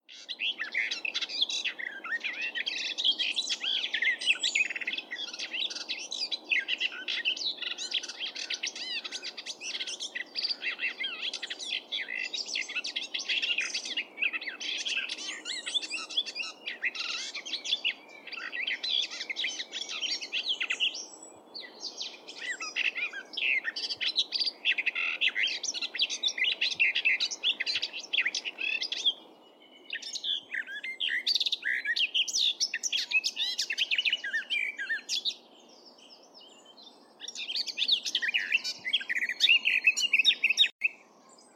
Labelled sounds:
Garden Warbler (Sylvia borin)
- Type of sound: song
- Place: Basildon District (near Billericay), Essex, England, United Kingdom
- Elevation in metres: 60
- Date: 2016-04-30 06:30
- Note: Recorded in scrub this morning. Many thanks to Bram Piot for the species confirmation